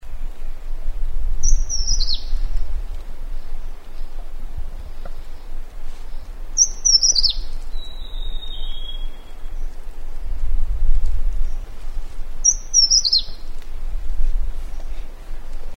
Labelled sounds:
Chestnut-headed Tesia (Cettia castaneocoronata)
- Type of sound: song
- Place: India Mandala Pass, Arunachal Pradesh, India
- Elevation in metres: 2500
- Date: 2011-04-15 10:30